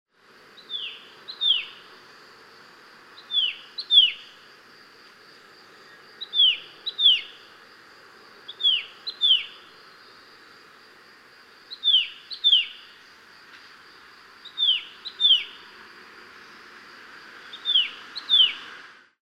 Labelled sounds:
Temminck's Babbler (Pellorneum pyrrogenys)